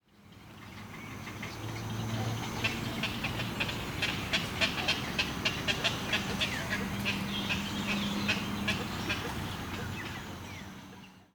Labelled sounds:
Pygmy Cormorant (Microcarbo pygmaeus)
- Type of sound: call
- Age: adult
- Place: Mosciano Sant'Angelo, Provincia di Teramo, Abruzzo, Italy
- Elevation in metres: 180
- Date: 2023-05-29 19:30
- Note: Small colony at a little pond, due to safeguard reasons the place shown is merely approximate